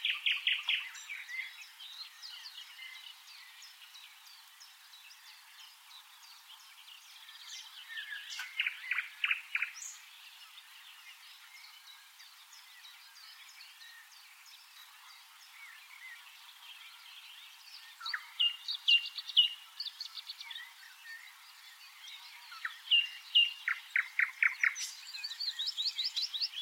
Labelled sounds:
Thrush Nightingale (Luscinia luscinia)
- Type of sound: song